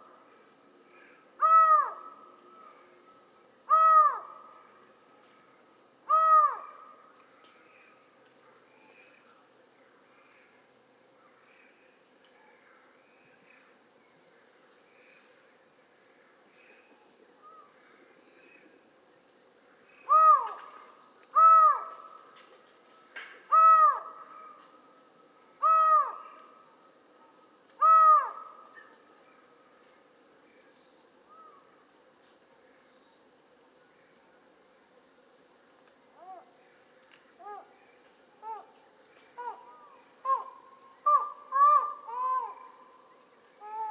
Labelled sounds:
Collared Forest Falcon (Micrastur semitorquatus)
- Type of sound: call